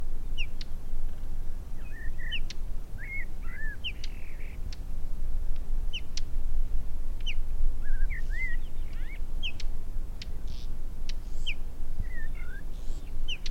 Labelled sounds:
Whinchat (Saxicola rubetra)
- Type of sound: alarm call
- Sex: male
- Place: Biebrza NP, Gmina Trzcianne (near Szorce), moniecki, podlaskie, Poland
- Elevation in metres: 100
- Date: 2018-06-18 18:00